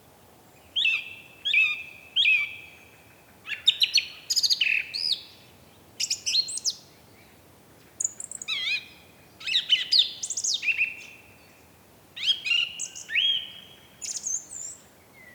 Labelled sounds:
Song Thrush (Turdus philomelos)
- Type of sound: song